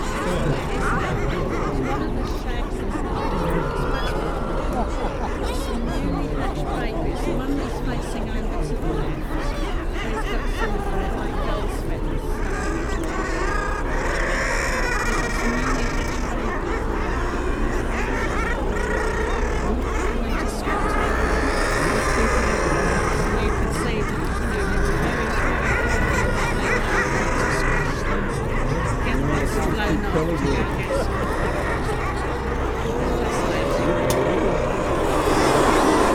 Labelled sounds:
Common Murre (Uria aalge)